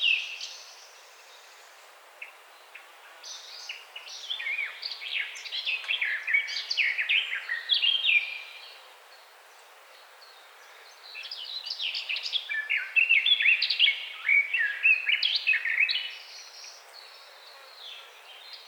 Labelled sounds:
Garden Warbler (Sylvia borin)
- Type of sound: song